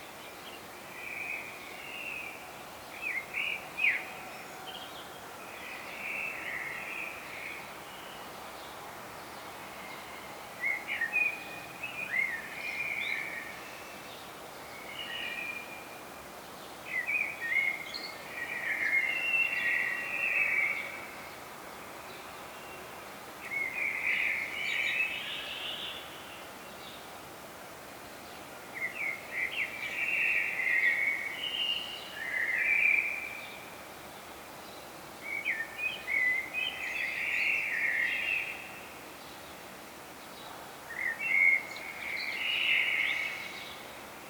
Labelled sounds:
Common Blackbird (Turdus merula)
- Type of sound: song